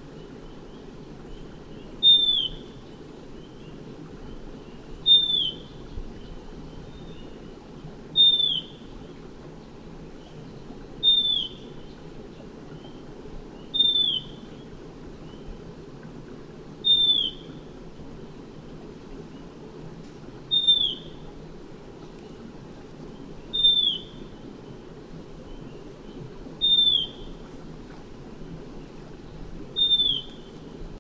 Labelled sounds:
Long-billed Wren-Babbler (Napothera malacoptila)
- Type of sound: song